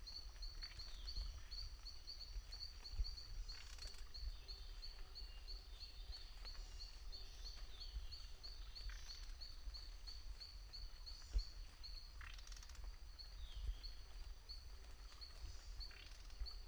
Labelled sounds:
Grey-breasted Wood Wren (Henicorhina leucophrys)
- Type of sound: alarm call, scold
- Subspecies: hilaris
- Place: sendero Bola de Oro, PN Machalilla, Manabí, Ecuador
- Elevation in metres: 500
- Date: 2021-12-16 10:00